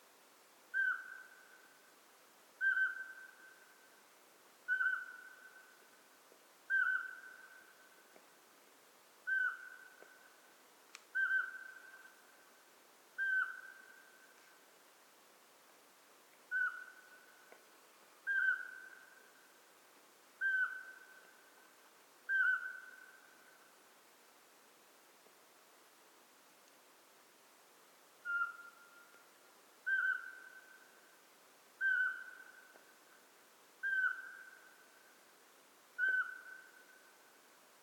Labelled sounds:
Eurasian Pygmy Owl (Glaucidium passerinum)
- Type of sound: song
- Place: Gmina Szczytna (near Szczytna), Powiat kłodzki, Dolnośląskie, Poland
- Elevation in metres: 700
- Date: 2021-02-28 19:00